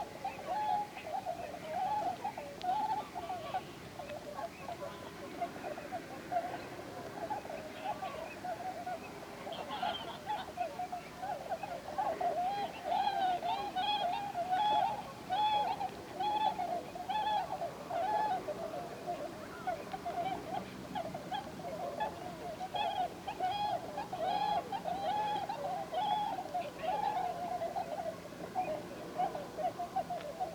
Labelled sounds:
Tundra Swan (Cygnus columbianus)
- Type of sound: song